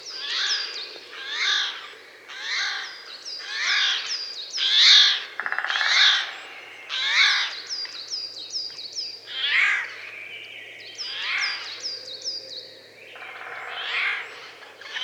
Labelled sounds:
Eurasian Jay (Garrulus glandarius)
- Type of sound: call, imitation, song, mimicry/imitation, odd calls
- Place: Grande-Rivière Château, Jura, Bourgogne-Franche-Comté, France
- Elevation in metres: 1100
- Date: 2021-04-05 07:00